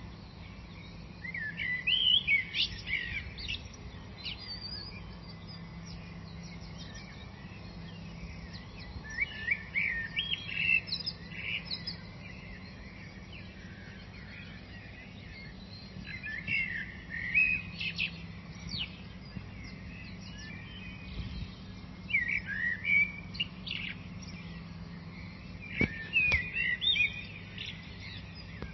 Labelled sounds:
Common Blackbird (Turdus merula)